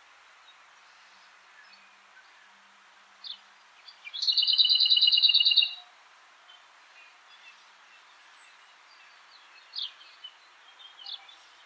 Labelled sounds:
Lesser Whitethroat (Curruca curruca)
- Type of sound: song